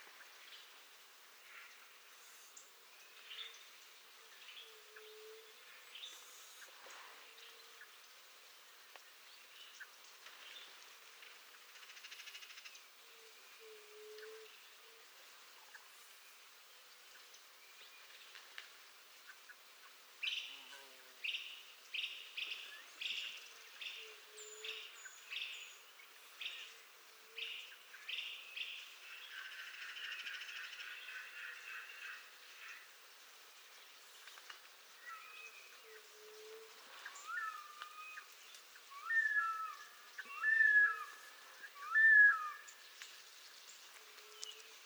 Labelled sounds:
Grey Hawk (Buteo plagiatus)
- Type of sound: song